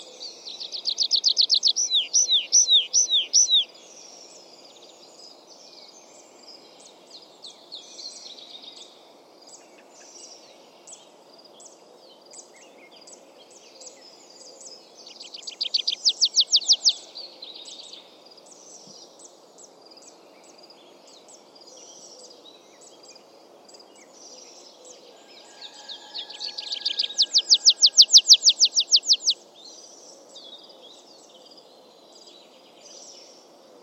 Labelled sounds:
Tree Pipit (Anthus trivialis)
- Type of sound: song